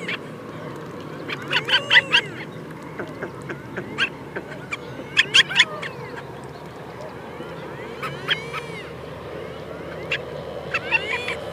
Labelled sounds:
Common Pochard (Aythya ferina)
- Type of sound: song and calls of males and females